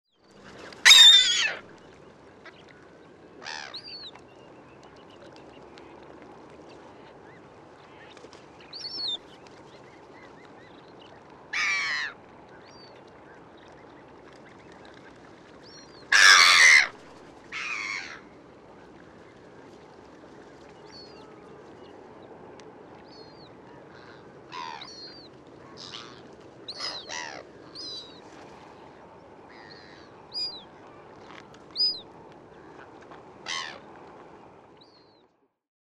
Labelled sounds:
Hartlaub's Gull (Chroicocephalus hartlaubii)
- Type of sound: call
- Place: Walvisbay area, Namibia
- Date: 2016-11-08 17:00